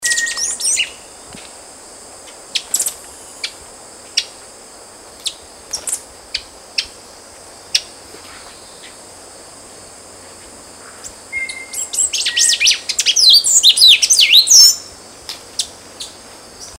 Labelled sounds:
Grey-headed Tanager (Eucometis penicillata)
- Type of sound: call, song
- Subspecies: stictothorax
- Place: Las Esquinas Rainforest Lodge, Puntarenas, Costa Rica
- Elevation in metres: 150
- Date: 2012-07-04